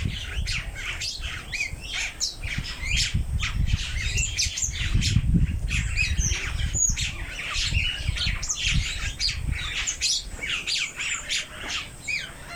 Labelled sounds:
Lesser Blue-eared Starling (Lamprotornis chloropterus)